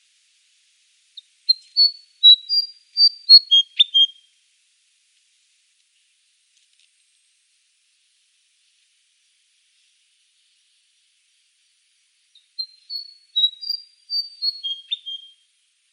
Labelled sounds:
White-throated Fantail (Rhipidura albicollis)
- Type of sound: song
- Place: Kaeng Krachan National Park, Ban Krang, KM 15-18, Phetchaburi, Thailand
- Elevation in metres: 320
- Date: 2015-02-01 11:00